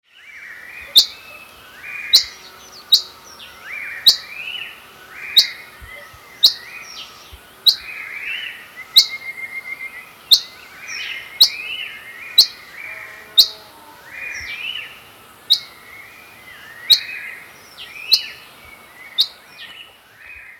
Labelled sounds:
Green-crowned Warbler (Phylloscopus burkii)
- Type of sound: call
- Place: Lava, Darjeeling, West Bengal, India
- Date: 2001-04-06